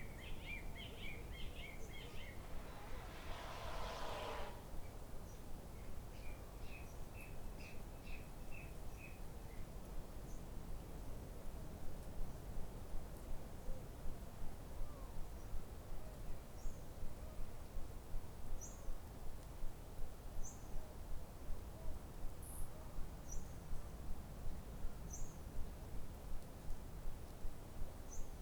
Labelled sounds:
Chatham Snipe (Coenocorypha pusilla)